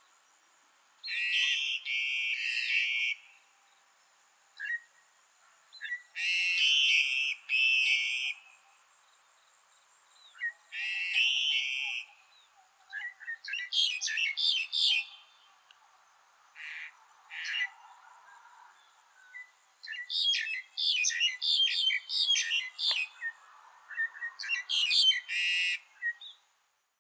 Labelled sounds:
Black-collared Starling (Gracupica nigricollis)
- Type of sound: song